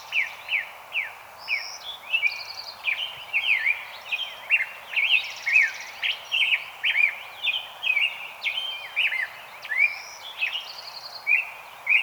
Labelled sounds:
Black-headed Grosbeak (Pheucticus melanocephalus)
- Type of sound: song